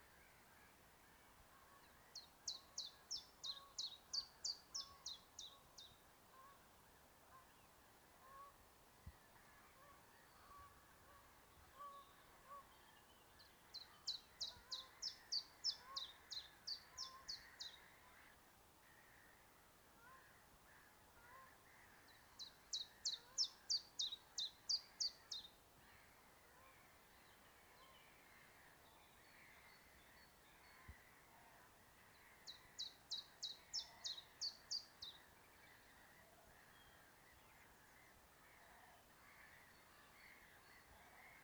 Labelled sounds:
Common Chiffchaff (Phylloscopus collybita)
- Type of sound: song